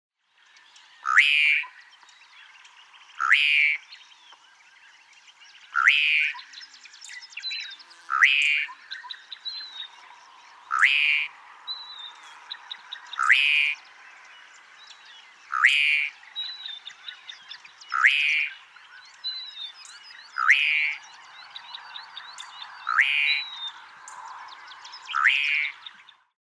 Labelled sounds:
Slate-colored Boubou (Laniarius funebris)
- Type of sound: call
- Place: South of Yabello, Ethiopia
- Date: 2015-12-15 8:00